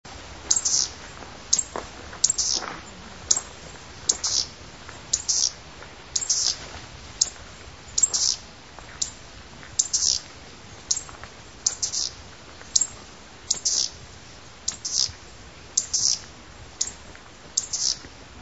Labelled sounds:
Lesser Violetear (Colibri cyanotus)
- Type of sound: call
- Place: Old Chiriboga Road, Pichincha, Ecuador
- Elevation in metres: 1200
- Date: 1990-07-19